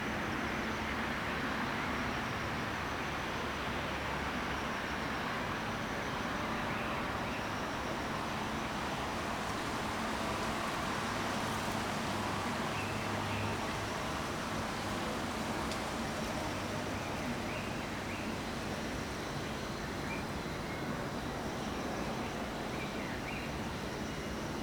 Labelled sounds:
Dark-capped Bulbul (Pycnonotus tricolor)
- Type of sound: song